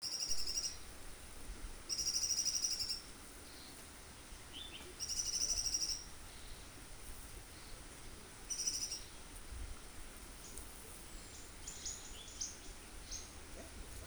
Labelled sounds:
Fork-tailed Sunbird (Aethopyga christinae)
- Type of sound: song
- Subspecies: latouchii
- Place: Fuzhou, Fujian, China
- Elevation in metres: 100
- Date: 2023-01-19 10:18